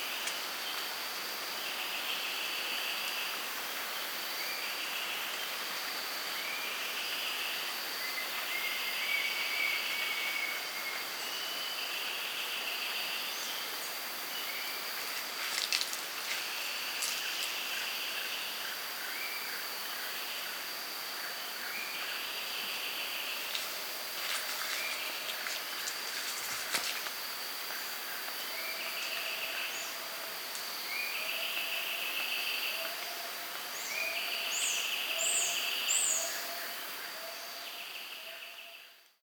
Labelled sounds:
Brown Barbet (Caloramphus fuliginosus)
- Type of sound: song